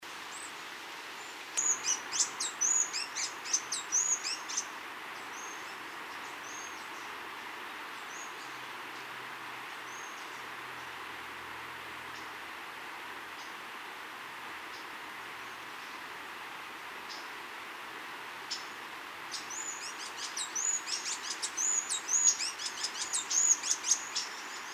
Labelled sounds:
Dusky-throated Hermit (Phaethornis squalidus)
- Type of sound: song
- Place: Parque Nacional da Serra dos Órgãos. Vale do Garrafão, Brazil
- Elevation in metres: 500
- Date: 1999-06-28 07:35
- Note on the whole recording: humid forest - same lek of 3-4 birds recorded in XC304421